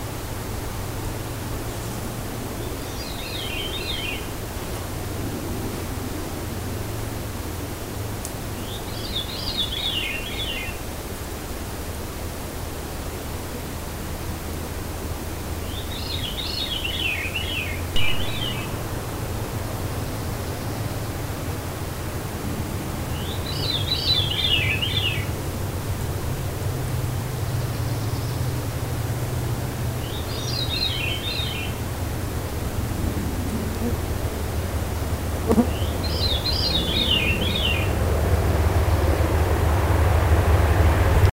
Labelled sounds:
Veery (Catharus fuscescens)
- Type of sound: song